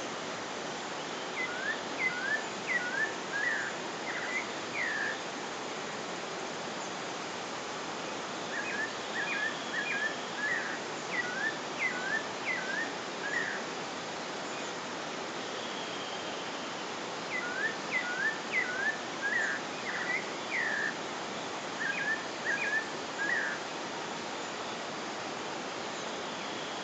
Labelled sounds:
White-necked Thrush (Turdus albicollis)
- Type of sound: song